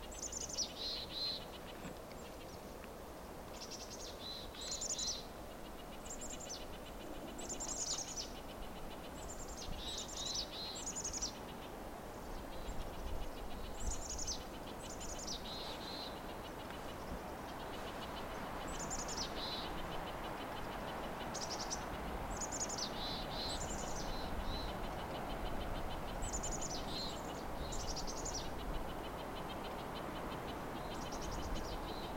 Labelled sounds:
Mountain Chickadee (Poecile gambeli)
- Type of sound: call
- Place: Little Belt Mountains, Dry Wolf Creek area, Judith Basin County, Montana, United States
- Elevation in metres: 1700
- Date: 2016-03-18 14:34